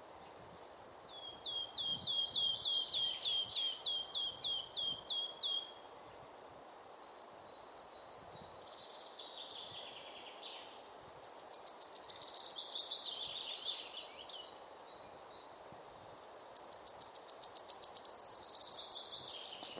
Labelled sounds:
Wood Warbler (Phylloscopus sibilatrix)